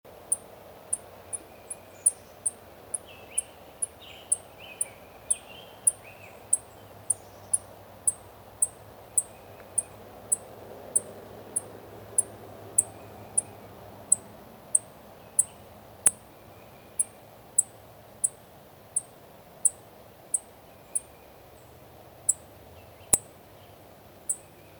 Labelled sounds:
Chipping Sparrow (Spizella passerina)
- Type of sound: begging call, call
- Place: Gallant, Etowah County, Alabama, United States
- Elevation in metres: 250
- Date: 2019-06-23 11:00
- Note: On the edge of heavily wooded area from branch to branch as if looking for something. I've never heard this type of bird making this particular call/chirp. The bird was very close to me maybe 15 ft out and about 10 ft up in a Maple tree. Looked healthy. I'm not sure of the birds sex. 90° Very humid & partly cloudy